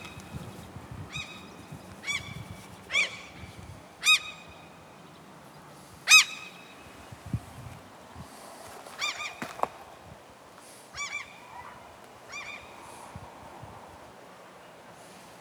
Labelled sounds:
Short-billed Gull (Larus brachyrhynchus)
- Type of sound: flight call
- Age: adult
- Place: Nome, Nome, Alaska, United States
- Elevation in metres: 10
- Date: 2021-06-08 22:30